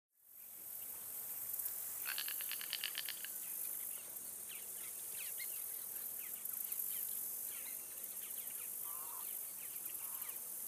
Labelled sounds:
Snail Kite (Rostrhamus sociabilis)
- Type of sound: call, flight call
- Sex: male
- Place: T. M. Goodwin Waterfowl Management Area, Brevard County, Florida, United States
- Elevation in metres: 10
- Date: 2015-07-26 08:32
- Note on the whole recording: first call on distant tree over canal by marsh, the next few calls were in flight close over my head, it then landed on a nearby palm tree and called some more